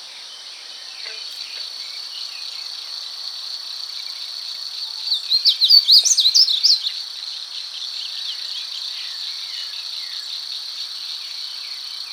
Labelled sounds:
Painted Bunting (Passerina ciris)
- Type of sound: song